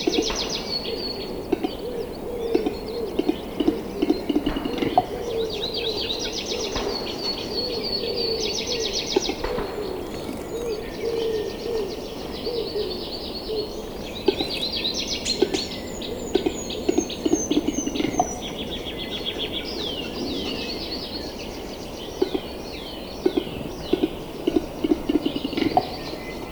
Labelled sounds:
Western Capercaillie (Tetrao urogallus)